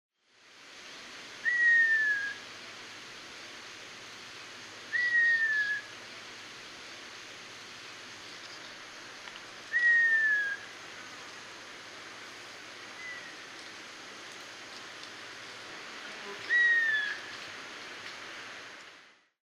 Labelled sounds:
Swainson's Flycatcher (Myiarchus swainsoni)